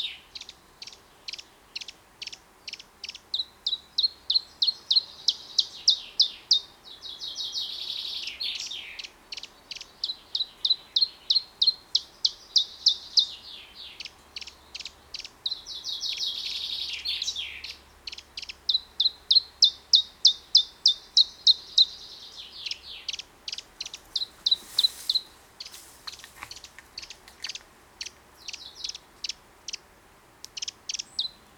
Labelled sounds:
Iberian Chiffchaff (Phylloscopus ibericus)
- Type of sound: song